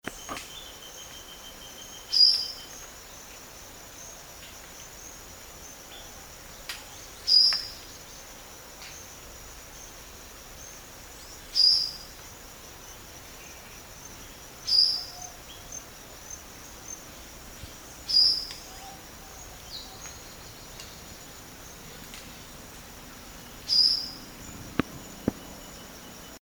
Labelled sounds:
Plain-brown Woodcreeper (Dendrocincla fuliginosa)
- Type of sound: call
- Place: Colibri Trail, Rio Ayampe Reserve, Manabí Province, Ecuador
- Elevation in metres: 30
- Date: 2017-12-11 17:00